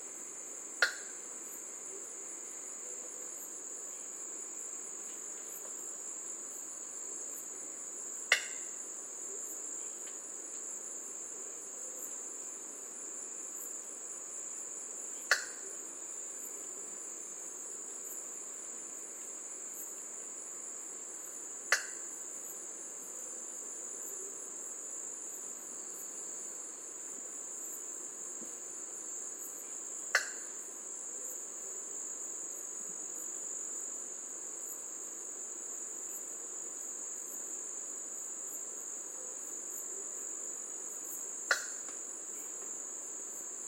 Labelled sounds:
Obi Paradise-crow (Lycocorax obiensis)
- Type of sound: call